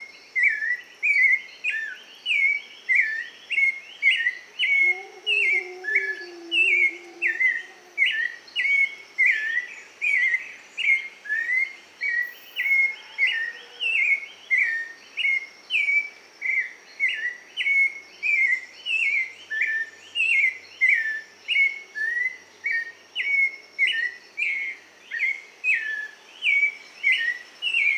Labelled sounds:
Clay-colored Thrush (Turdus grayi)
- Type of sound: song
- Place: Cahuita, Limón Province, Costa Rica
- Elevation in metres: 10
- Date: 2018-02-27 06:00